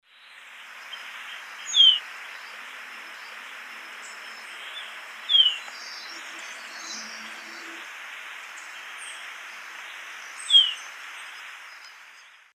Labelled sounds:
Golden-rumped Euphonia (Chlorophonia cyanocephala)
- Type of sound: call
- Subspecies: pelzelni
- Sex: male
- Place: Pichincha: Tandayapa ridge 3 km SSW Tandayapa, Ecuador
- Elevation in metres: 2250
- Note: Moore et al. 2013: Bird Sounds of Ecuador DVD Heavily edited